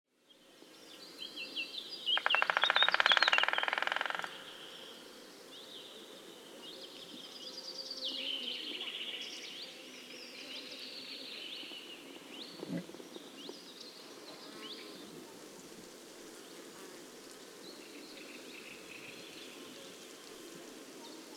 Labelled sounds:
White-backed Woodpecker (Dendrocopos leucotos)
- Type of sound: drumming
- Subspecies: leucotos
- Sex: male
- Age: adult
- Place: Sarnens'kyi district, Rivnens'ka oblast, Ukraine
- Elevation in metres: 160
- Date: 2015-05-05 13:10